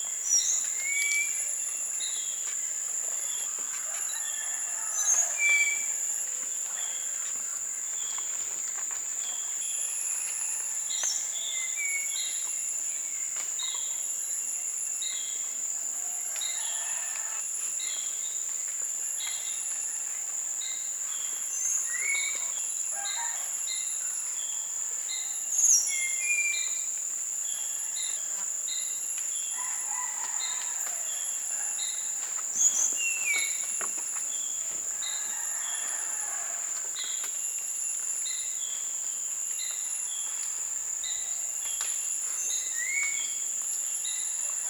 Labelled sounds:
Sunda Blue Flycatcher (Cyornis caerulatus)
- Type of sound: song
- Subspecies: caerulatus
- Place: Gomantong Caves, Kinabatangan, Sabah, Borneo, Malaysia
- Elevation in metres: 30
- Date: 2018-02-21 16:00